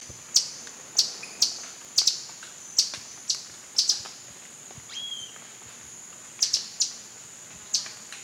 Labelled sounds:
Black-throated Antbird (Myrmophylax atrothorax)
- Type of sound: call
- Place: km 88 area, Bolivar, Venezuela
- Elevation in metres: 100
- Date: 2002-07-25 08:30
- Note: ID certainty 100%. (Archiv. tape 152 side B track 16 seq. B)